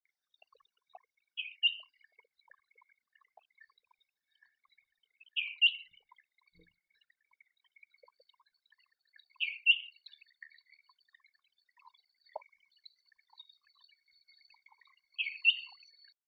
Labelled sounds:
Dwarf Tyrant-Manakin (Tyranneutes stolzmanni)
- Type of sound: song
- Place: Mata da Ozara, São Sebastião do Tocantins, Tocantins, Brazil
- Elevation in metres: 110
- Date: 2014-06-25 18:00